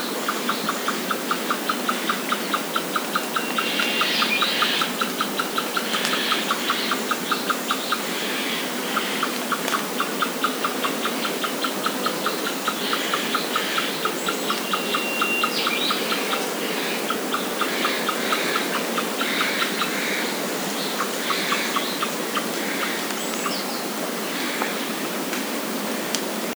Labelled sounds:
Reeves's Pheasant (Syrmaticus reevesii)
- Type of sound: alarm call